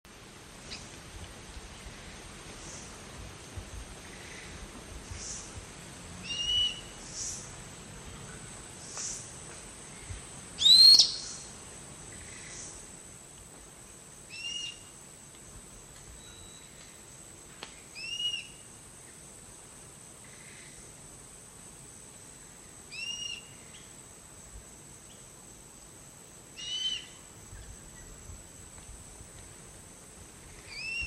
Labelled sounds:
Zimmer's Flatbill (Tolmomyias assimilis)
- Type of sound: song
- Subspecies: obscuriceps
- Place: Allpahuayo-Mishana Reserve, Loreto, Peru
- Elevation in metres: 100
- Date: 2006-01-21